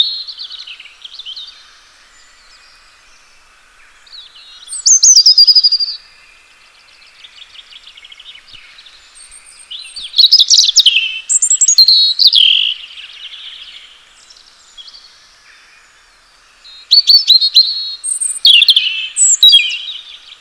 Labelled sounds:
European Robin (Erithacus rubecula)
- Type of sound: song